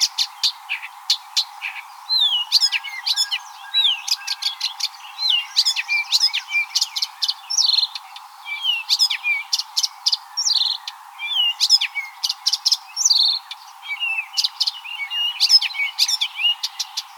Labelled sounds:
Blyth's Reed Warbler (Acrocephalus dumetorum)
- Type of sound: song